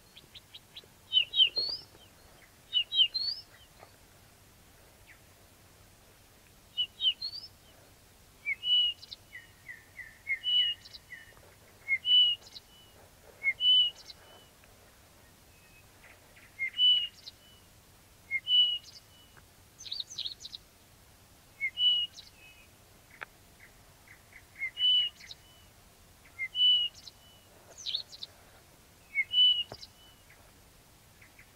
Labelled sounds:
Blyth's Reed Warbler (Acrocephalus dumetorum)